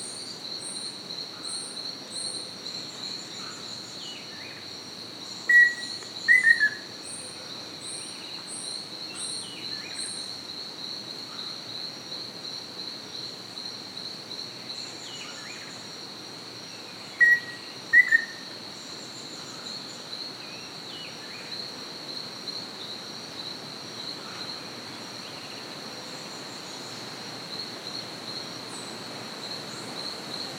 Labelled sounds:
Black-faced Antthrush (Formicarius analis)
- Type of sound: song